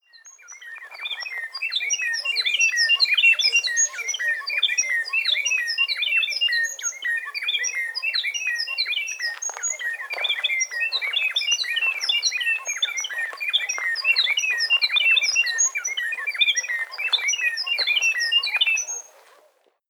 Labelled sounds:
Rufous Wren (Cinnycerthia unirufa)
- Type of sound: song
- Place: Guasca, Cundinamarca, PNN Chingaza, Sector Piedras Gordas, Colombia
- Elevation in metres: 3100
- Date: 2020-02-21 06:30